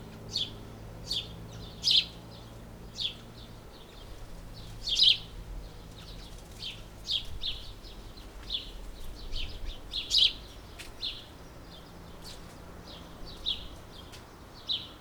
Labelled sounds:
House Sparrow (Passer domesticus)
- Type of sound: call, follow me call
- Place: Coria del Río, Sevilla, Andalucía, Spain
- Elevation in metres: 10
- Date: 2016-08-08 19:30